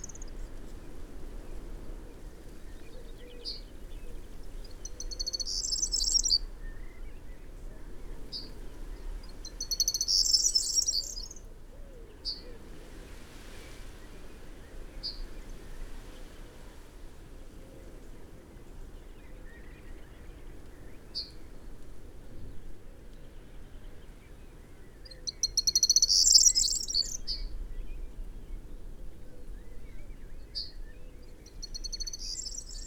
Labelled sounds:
Corn Bunting (Emberiza calandra)
- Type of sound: song